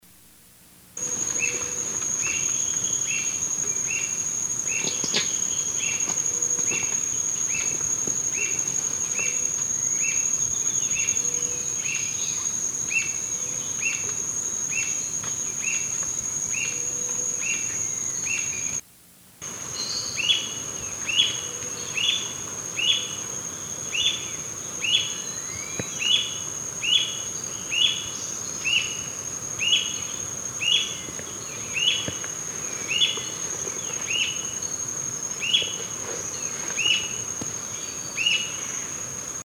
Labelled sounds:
Rufous-tailed Jacamar (Galbula ruficauda)
- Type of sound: call
- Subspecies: melanogenia
- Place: Los Ríos: 'Río Palenque Science Center', Ecuador
- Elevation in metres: 300
- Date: 1992-09-18 6:45